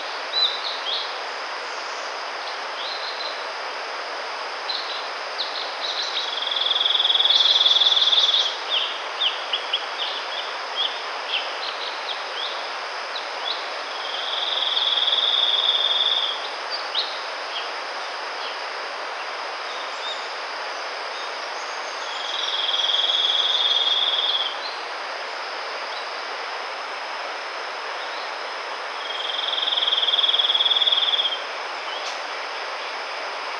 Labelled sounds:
White-breasted Babbler (Stachyris grammiceps)
- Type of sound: song